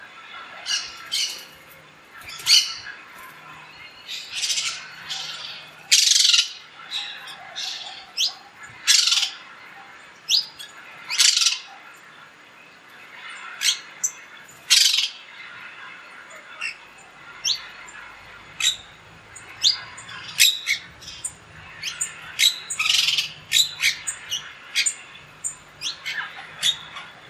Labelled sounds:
Yellow-chevroned Parakeet (Brotogeris chiriri)
- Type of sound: call, song
- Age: adult
- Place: Reserva do Setor Sítio de Recreio Caraíbas-Goiânia, Goiás, Brazil
- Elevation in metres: 750
- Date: 2021-04-20 11:34